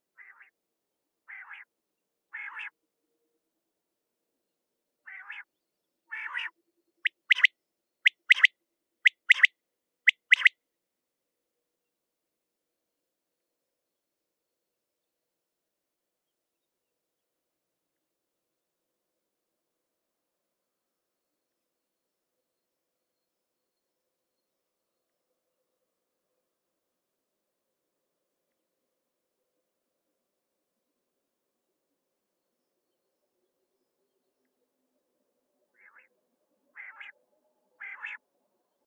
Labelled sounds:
Common Quail (Coturnix coturnix)
- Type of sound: song